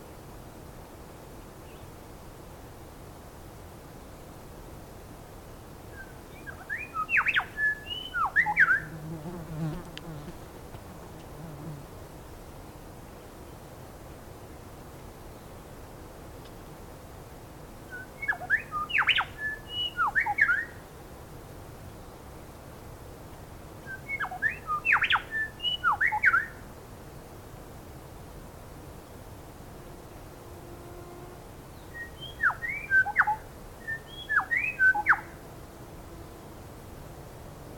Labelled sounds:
Whiskered Wren (Pheugopedius mystacalis)